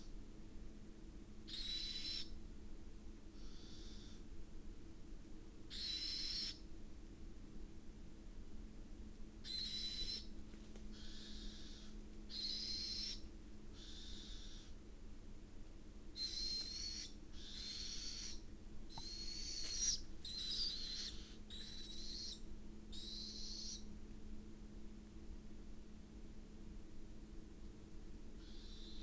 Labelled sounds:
Little Owl (Athene noctua)
- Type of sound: call